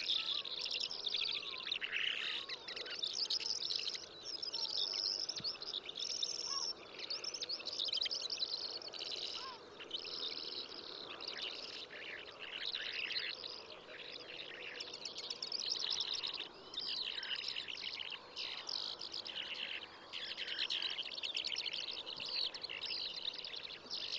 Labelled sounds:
Calandra Lark (Melanocorypha calandra)